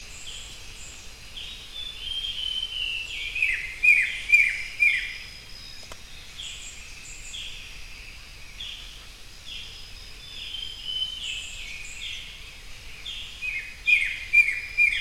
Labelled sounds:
Red-crowned Ant Tanager (Habia rubica)
- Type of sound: song
- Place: Bonampak, Chiapas, Mexico
- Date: 2003-04-09 06:45
- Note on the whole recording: ID certainty 100%. (Archiv. tape 162 side B track 35 seq. A)